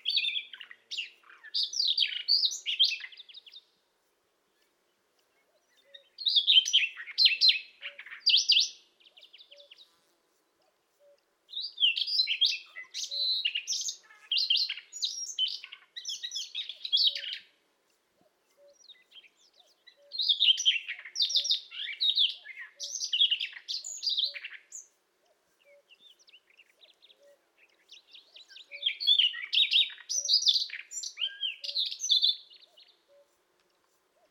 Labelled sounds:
Siberian Rubythroat (Calliope calliope)
- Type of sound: song